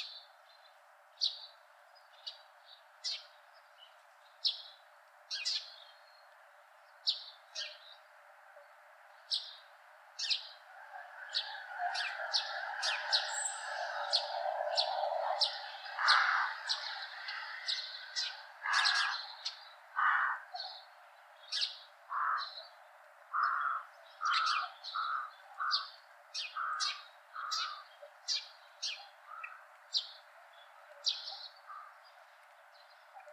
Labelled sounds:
Eurasian Tree Sparrow (Passer montanus)